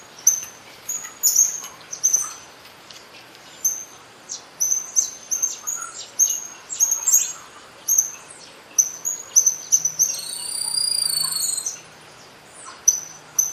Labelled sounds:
Cattle Tyrant (Machetornis rixosa)
- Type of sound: song
- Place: Reserva do Setor Sítio de Recreio Caraíbas-Goiânia, Goiás, Brazil
- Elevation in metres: 750
- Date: 2019-03-06 9:51